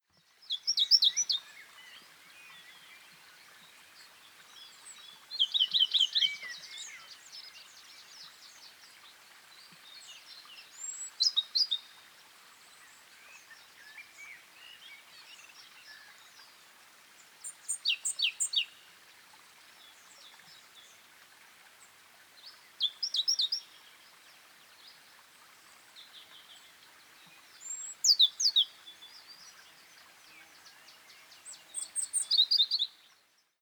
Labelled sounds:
European Robin (Erithacus rubecula)
- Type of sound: song
- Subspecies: superbus
- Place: Anaga (near Santa Cruz de Tenerife), Santa Cruz de Tenerife, Canarias, Spain
- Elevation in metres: 600
- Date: 2016-04-13 14:30
- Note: ZOOM H2n ; High Pass Filter 1500Hz 6db